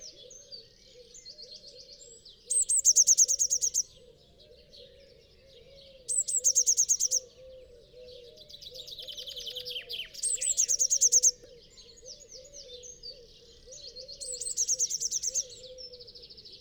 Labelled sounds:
Eurasian Blue Tit (Cyanistes caeruleus)
- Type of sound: song